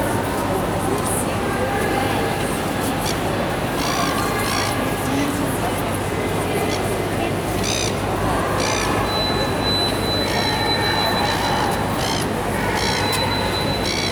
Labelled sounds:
Silver Gull (Chroicocephalus novaehollandiae)
- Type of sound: call